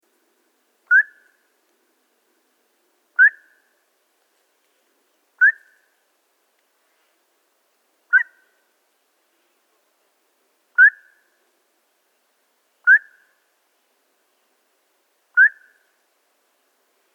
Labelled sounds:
Moustached Turca (Pteroptochos megapodius)
- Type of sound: call
- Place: PN La Campana, Chile
- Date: 2010-02-12 10:30